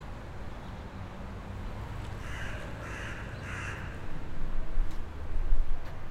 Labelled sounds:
Hooded Crow (Corvus cornix)
- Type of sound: call
- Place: Tehran, Tehran, Tehran Province, Iran
- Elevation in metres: 1300
- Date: 2016-12-20 07:50